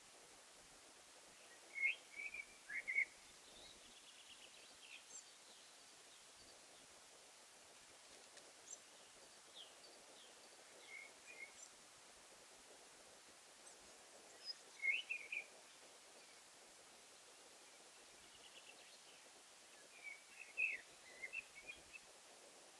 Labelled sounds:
Semicollared Flycatcher (Ficedula semitorquata)